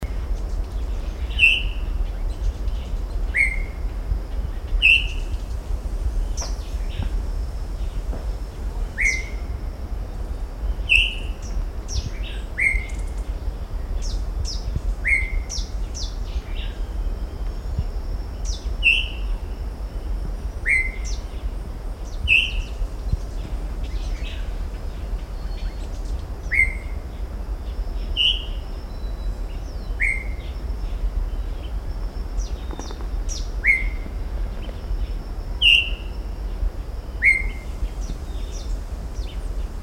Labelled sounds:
Black-striped Sparrow (Arremonops conirostris)
- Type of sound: song
- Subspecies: striaticeps
- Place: Pichincha: Amagusa, Ecuador
- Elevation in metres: 1290
- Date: 2023-04-09 08:06